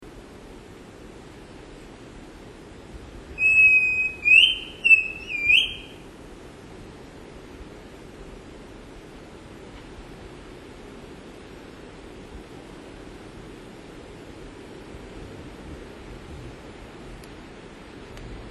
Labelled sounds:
Brown-winged Schiffornis (Schiffornis turdina)
- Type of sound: song
- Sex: male
- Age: adult
- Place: Fazenda Bananeiras, Estação Ecológica de Murici, State of Alagoas, Brazil
- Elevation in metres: 550
- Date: 2010-09-11 06:00